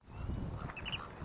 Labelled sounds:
Ruddy Turnstone (Arenaria interpres)
- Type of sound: flight call
- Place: Quinta da Rocha, Portimão, Faro, Portugal
- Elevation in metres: 10
- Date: 2022-08-29 10:59